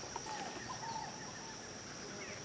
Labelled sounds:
Barred Antshrike (Thamnophilus doliatus)
- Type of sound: song
- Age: adult
- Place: Feliz Natal, Mato Grosso, Brazil
- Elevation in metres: 340
- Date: 2023-02-22 8:47
- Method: in the hand